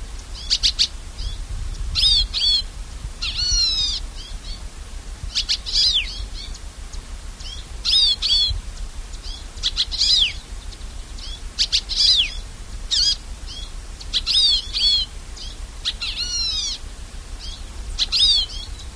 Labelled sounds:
Thick-billed Siskin (Spinus crassirostris)
- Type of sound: call